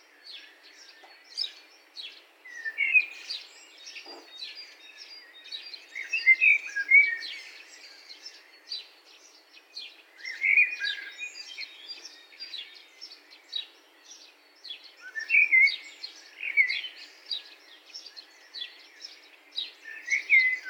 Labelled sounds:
House Sparrow (Passer domesticus)